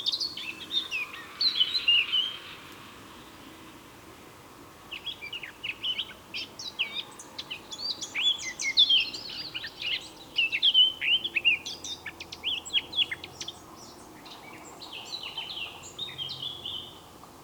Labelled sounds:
Eurasian Blackcap (Sylvia atricapilla)